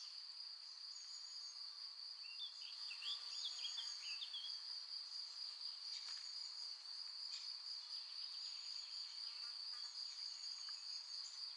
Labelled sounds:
Eurasian Blackcap (Sylvia atricapilla)
- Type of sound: song